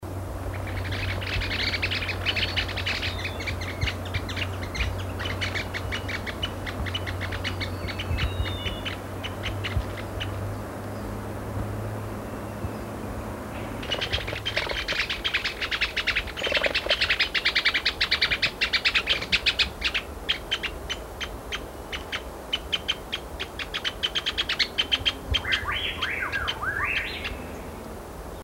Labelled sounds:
Bar-bellied Woodpecker (Veniliornis nigriceps)
- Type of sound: interaction call
- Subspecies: equifasciatus
- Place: Zamora-Chinchipe: Reserva Tapichalaca, Ecuador
- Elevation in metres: 2580
- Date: 2006-09-28 07:35